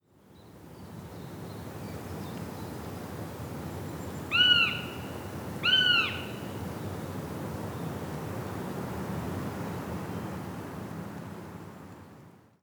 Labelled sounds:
Northern Goshawk (Accipiter gentilis)
- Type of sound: call, wailing call
- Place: Naturpark Stromberg-Heuchelberg, Baden-Württemberg, Germany
- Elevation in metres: 400
- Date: 2020-04-05 17:30
- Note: Unattended recording from frequently used forest track in mixed forest. High-pass filter 75 Hz 48 dB, Volume +10 dB. Equipment: Sony PCM-D100. Extract of XC593858. Not exact location due to conservation